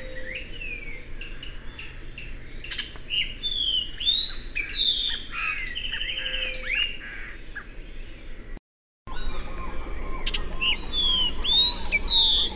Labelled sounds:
Epaulet Oriole (Icterus cayanensis)
- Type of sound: song